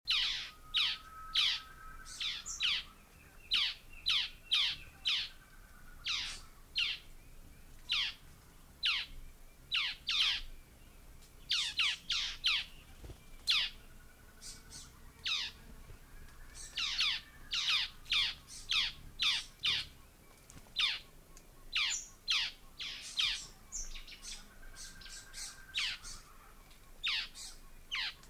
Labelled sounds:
Cherrie's Antwren (Myrmotherula cherriei)
- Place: PNN Chiribiquete, mesay Alto, Colombia
- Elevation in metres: 350
- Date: 2000-01-01